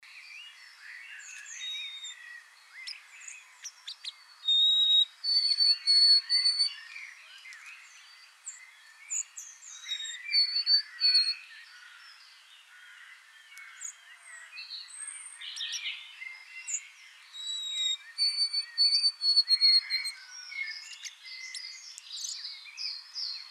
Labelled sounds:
White-throated Sparrow (Zonotrichia albicollis)
- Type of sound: song
- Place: Barcombe Cross, East Sussex, England, UK, United Kingdom
- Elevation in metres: 20
- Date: 2021-04-12 07:54
- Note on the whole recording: Singing whilst foraging, partly on ground